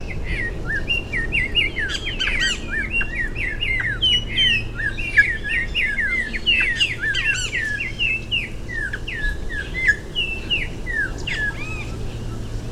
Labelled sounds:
Spot-breasted Oriole (Icterus pectoralis)
- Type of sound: song
- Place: Puerto Escondido, San Pedro Mixtepec, Oaxaca, Mexico
- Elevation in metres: 30
- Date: 2018-12-30 09:00